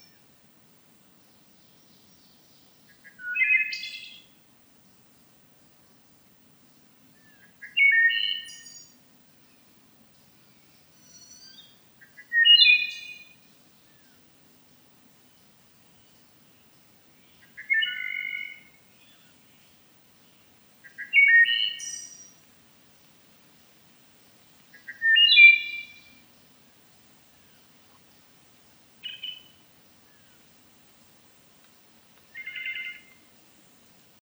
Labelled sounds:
Wood Thrush (Hylocichla mustelina)
- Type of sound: song